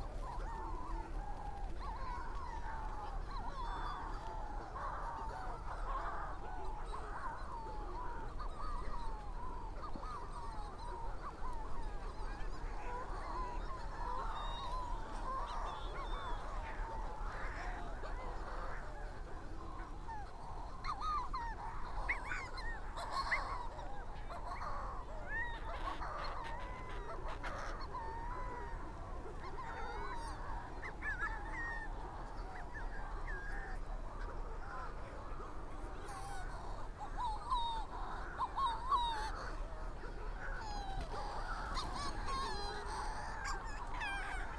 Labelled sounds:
Manx Shearwater (Puffinus puffinus)
- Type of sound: call